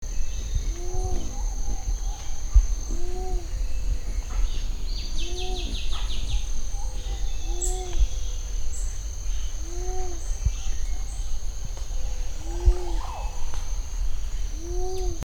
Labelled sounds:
Grey-headed Dove (Leptotila plumbeiceps)
- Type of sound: song
- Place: Laguna Lachuá National Park, Alta Verapaz, Guatemala
- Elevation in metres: 200
- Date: 2000-06-24